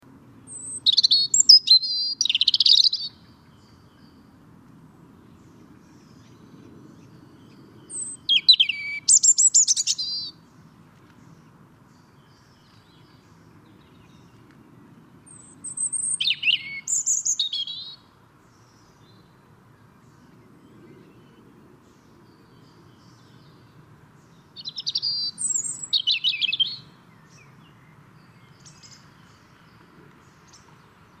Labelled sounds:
European Robin (Erithacus rubecula)
- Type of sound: song
- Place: Plans de la Vinya nova, Collbató, Catalunya, Spain
- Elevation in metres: 440
- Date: 2016-04-23 11:06